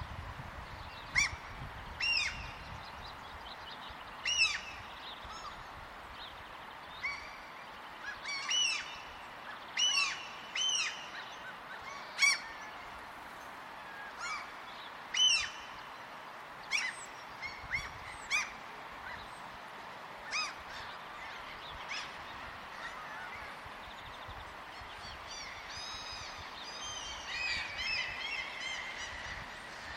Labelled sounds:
Common Gull (Larus canus)